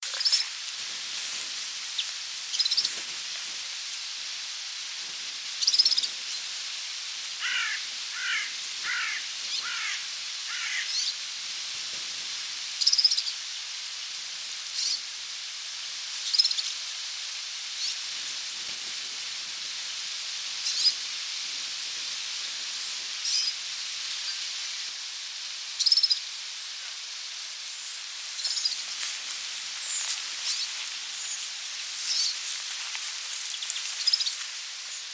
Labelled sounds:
European Serin (Serinus serinus)
- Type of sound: call
- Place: Oost-Vlieland, Vlieland, Friesland, Netherlands
- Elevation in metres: 0
- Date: 2015-10-06 10:00